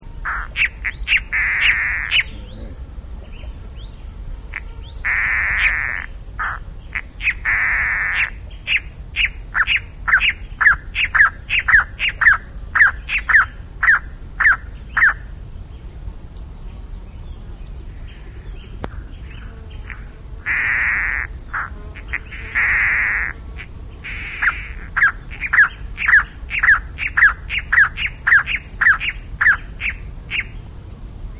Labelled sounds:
Mato Grosso Antbird (Cercomacra melanaria)
- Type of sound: duet, song
- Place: Bolivia Botanical garden of Santa Cruz, Santa Cruz, Bolivia
- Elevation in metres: 350
- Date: 1994-02-26 7:30